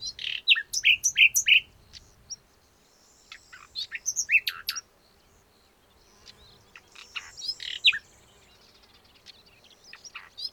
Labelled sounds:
Common Nightingale (Luscinia megarhynchos)
- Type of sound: song